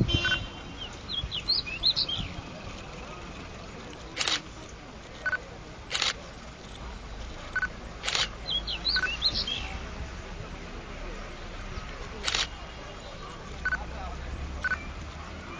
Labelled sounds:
Pied Bush Chat (Saxicola caprata)
- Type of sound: song